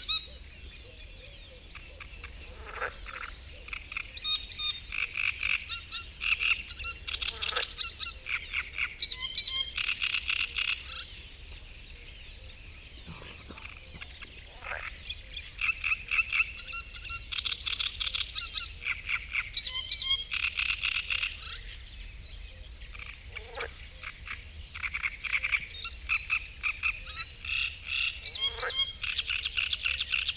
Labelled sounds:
Marsh Frog (Pelophylax ridibundus)
- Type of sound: advertisement call